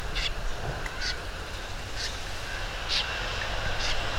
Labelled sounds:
Common Snipe (Gallinago gallinago)
- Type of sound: flight call
- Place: Hof HaCarmel (near Atlit), Hadera, Haifa District, Israel
- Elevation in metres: 0
- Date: 2019-03-24 18:30